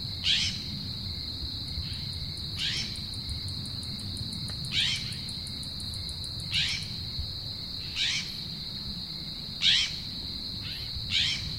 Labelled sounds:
California Scrub Jay (Aphelocoma californica)
- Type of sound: call